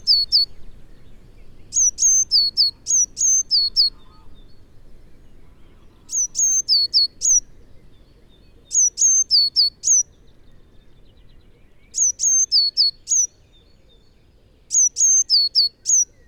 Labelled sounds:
Eurasian Blue Tit (Cyanistes caeruleus)
- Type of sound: song